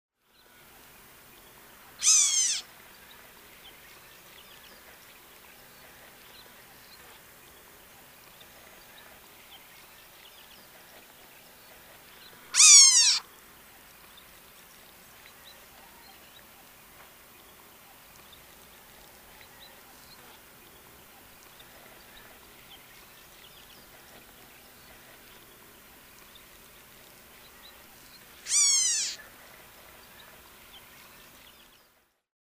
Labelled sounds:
California Gnatcatcher (Polioptila californica)
- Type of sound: call
- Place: Monument Rd and nearby trails, Tijuana River Valley, San Diego, California, United States
- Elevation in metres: 10
- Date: 2019-08-18 06:30